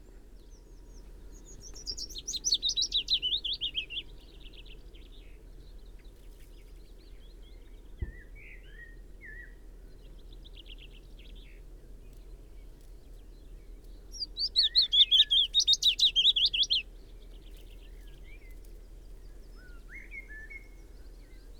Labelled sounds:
Willow Warbler (Phylloscopus trochilus)
- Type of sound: song
- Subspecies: trochilus
- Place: Ryedale District, (near Helperthorpe), North Yorkshire, England, United Kingdom
- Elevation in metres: 80
- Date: 2019-06-03 06:55